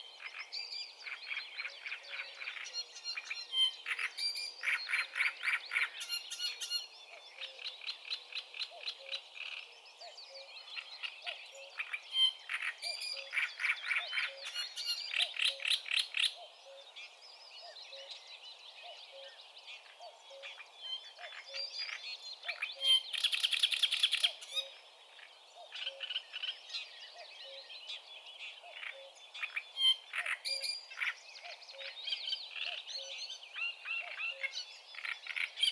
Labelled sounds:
Great Reed Warbler (Acrocephalus arundinaceus)
- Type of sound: song